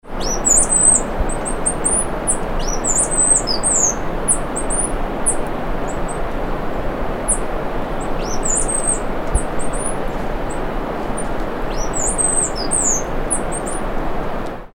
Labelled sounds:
Grey-browed Brushfinch (Arremon assimilis)
- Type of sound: call, song
- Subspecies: poliophrys
- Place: Carrizales, Abra Malaga Area, Cusco, Peru
- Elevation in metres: 3200
- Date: 2008-04-12 7:30
- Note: pair? Only one bird seen